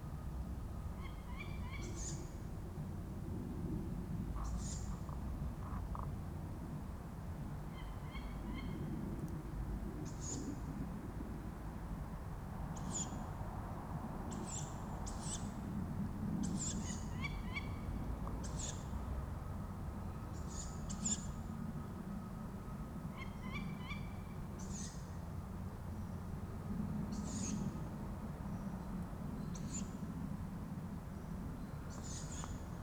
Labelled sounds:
Tawny Owl (Strix aluco)